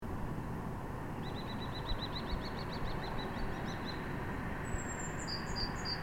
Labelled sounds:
Common Kestrel (Falco tinnunculus)
- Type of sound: call
- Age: adult
- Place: Herford, Mozartstraße (near Herford), Detmold, Nordrhein-Westfalen, Germany
- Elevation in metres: 100
- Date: 2022-08-26 06:30